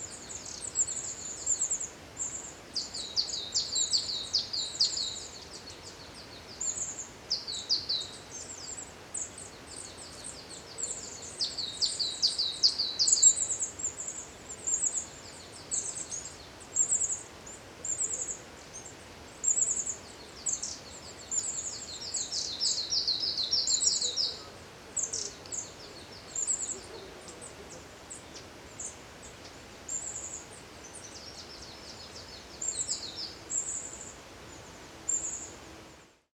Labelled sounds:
Rufous-fronted Bushtit (Aegithalos iouschistos)
- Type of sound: call